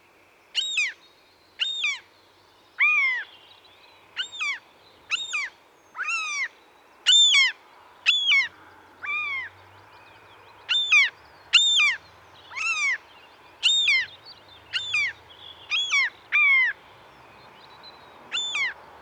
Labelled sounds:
Common Gull (Larus canus)